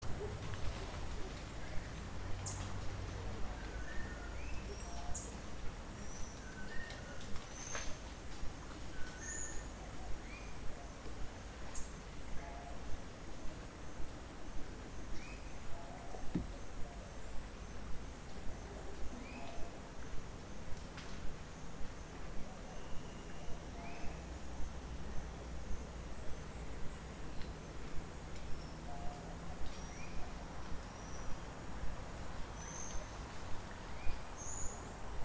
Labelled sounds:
Long-tailed Manakin (Chiroxiphia linearis)
- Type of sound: song
- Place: Sámara, Provincia de Guanacaste, Costa Rica
- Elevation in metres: 10
- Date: 2017-01-19 17:30